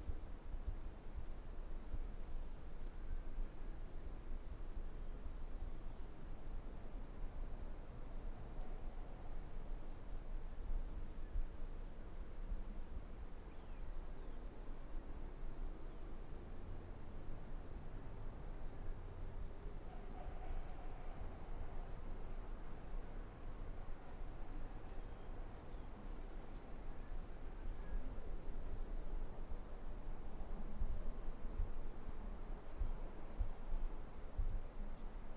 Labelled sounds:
Grey-browed Brushfinch (Arremon assimilis)
- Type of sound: call